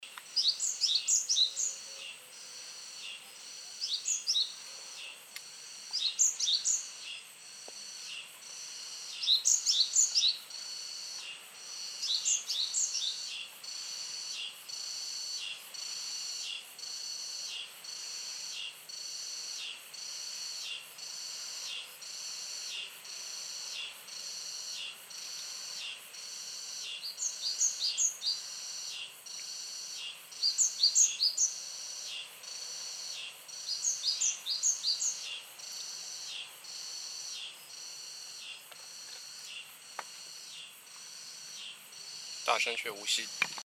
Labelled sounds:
Japanese Tit (Parus minor)
- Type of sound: song
- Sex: male
- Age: adult
- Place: Huadong Sanatorium, Wu Xi Shi, Jiang Su Sheng, China
- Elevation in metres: 0
- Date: 2012-09-25 14:52